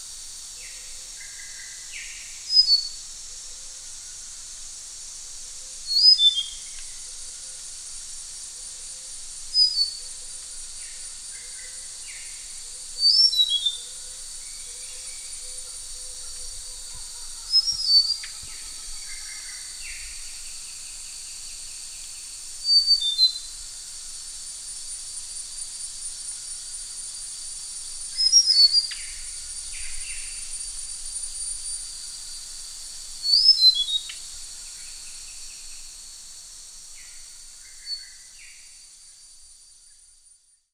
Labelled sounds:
Bornean Blue Flycatcher (Cyornis superbus)
- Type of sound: song